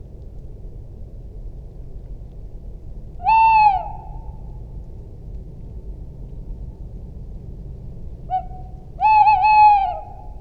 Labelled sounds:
Tawny Owl (Strix aluco)
- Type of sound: song